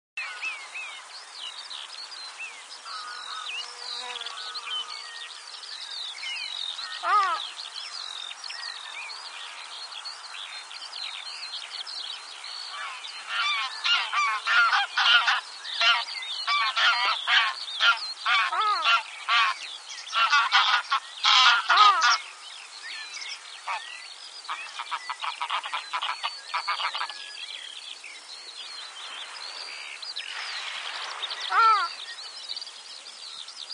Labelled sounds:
Ruddy Shelduck (Tadorna ferruginea)
- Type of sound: call, flight call
- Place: Kiesgrube Thaining, Landsberg (near Vilgertshofen), Oberbayern, Bayern, Germany
- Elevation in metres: 700
- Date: 2015-04-12 09:17
- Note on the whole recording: it suddenly arrived flying and calling, came down to water near a Grayleg Goose and continued calling. Flew away after a while